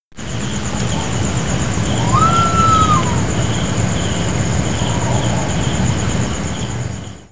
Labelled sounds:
Philippine Eagle-Owl (Bubo philippensis)
- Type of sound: call
- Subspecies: philippensis
- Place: San Pedro, Laguna, Calabarzon, Philippines
- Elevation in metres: 40
- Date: 2019-05-12 22:30
- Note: at first I thought it was just a cat... only to realize a couple of calls later that maybe it isn't. what is it? edit: call recording posted & identified in another online group as Bubo philippensis